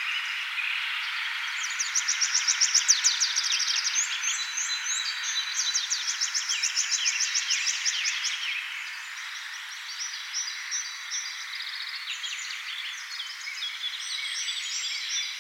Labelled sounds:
Tree Pipit (Anthus trivialis)
- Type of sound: song